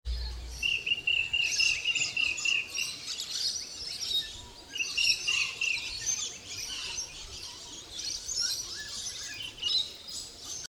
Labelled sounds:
Rainbow Bee-eater (Merops ornatus)
- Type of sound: call
- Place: Biboohra, Mareeba Shire, Queensland, Australia
- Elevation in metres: 380
- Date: 2015-06-04 17:30
- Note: Trichoglossus haematodus in a large number foraging in the background